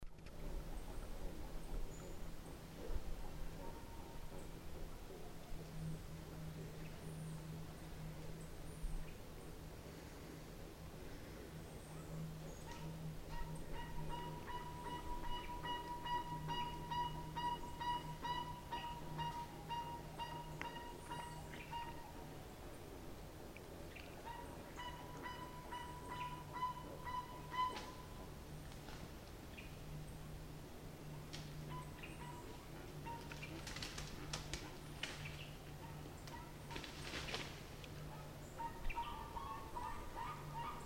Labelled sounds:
Crested Guan (Penelope purpurascens)
- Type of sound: song
- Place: Parque Nacional La Tigra (Jutiapa Centro de Visitantes), Francisco Morazan, Honduras
- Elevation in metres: 1900
- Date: 2015-04-12 07:00
- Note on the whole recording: Same birds as were recorded in previous recording (XC236552). This cut is longer, and the vocalization series starts at 0:12. Loud vegetation noise at 0:33 was caused by one of the guans moving in the tree